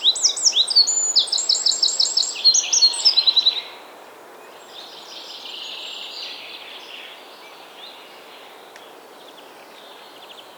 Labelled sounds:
Eurasian Wren (Troglodytes troglodytes)